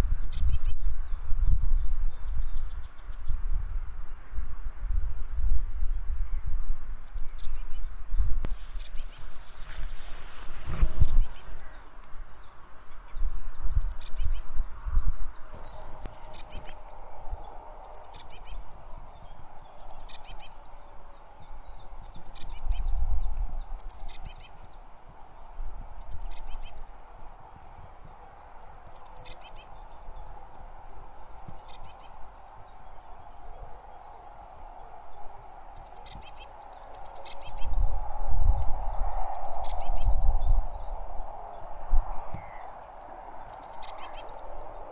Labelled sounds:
Eurasian Blue Tit (Cyanistes caeruleus)
- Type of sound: song